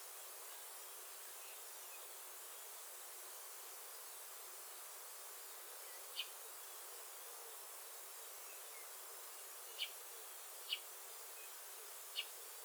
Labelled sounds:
Eurasian Tree Sparrow (Passer montanus)
- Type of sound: call, song
- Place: Bobingen / Schwettinger -in Bayern, Germany
- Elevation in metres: 516
- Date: 2020-05-22